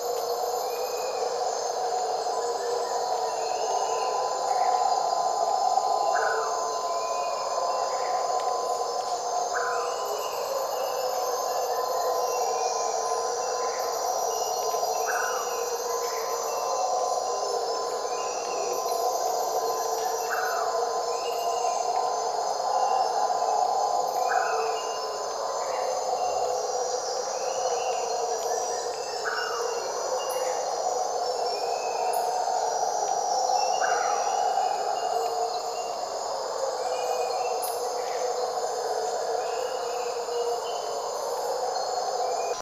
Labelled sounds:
Ocellated Poorwill (Nyctiphrynus ocellatus)
- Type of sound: song